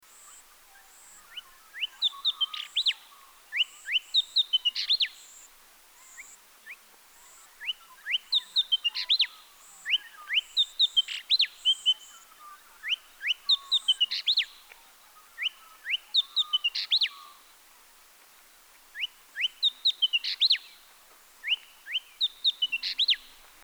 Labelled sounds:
Rufous Fieldwren (Calamanthus campestris)
- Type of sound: song
- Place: Little Desert, Hindmarsh Shire, Victoria, Australia
- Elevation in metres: 160
- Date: 2015-10-19 07:11
- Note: Same bird as XC407677